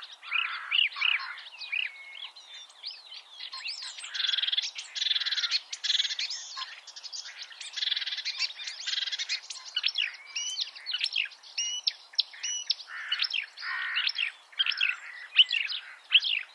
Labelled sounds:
Marsh Warbler (Acrocephalus palustris)
- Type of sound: song